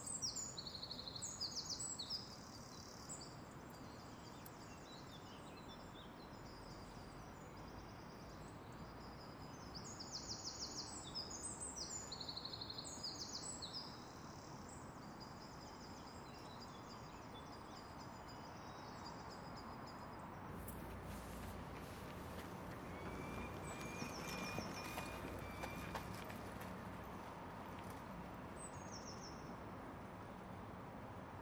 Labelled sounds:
Peregrine Falcon (Falco peregrinus)
- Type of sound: call